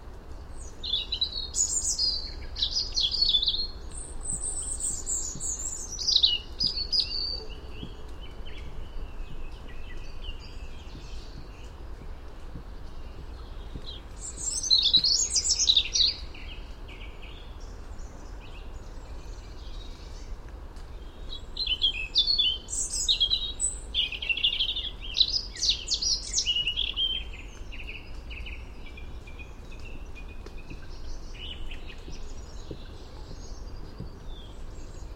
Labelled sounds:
European Robin (Erithacus rubecula)
- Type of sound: song